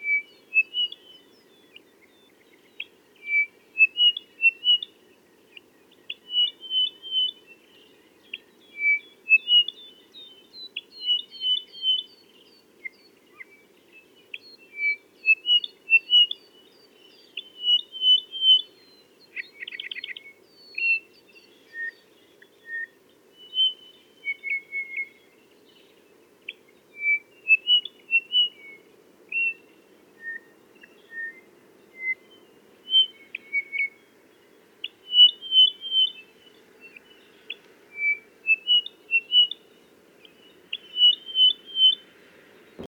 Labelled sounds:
Tawny-crowned Honeyeater (Gliciphila melanops)
- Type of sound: song